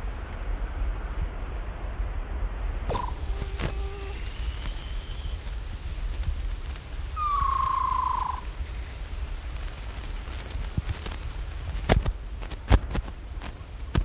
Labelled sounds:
Elusive Antpitta (Grallaria eludens)